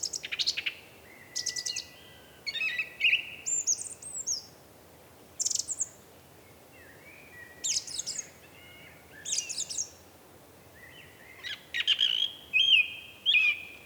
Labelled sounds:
Song Thrush (Turdus philomelos)
- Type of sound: song